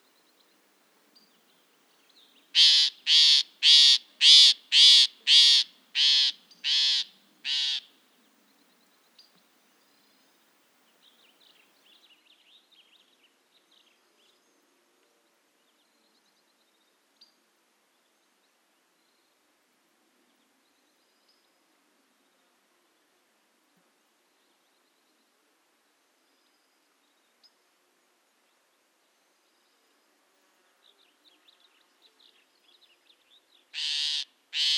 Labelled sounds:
Loggerhead Shrike (Lanius ludovicianus)